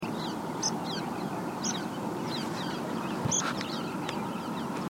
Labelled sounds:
Water Pipit (Anthus spinoletta)
- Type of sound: flight call
- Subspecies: coutellii
- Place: HaGalil HaElyon, North District, Israel
- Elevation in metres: 60
- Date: 2013-11-15 15:00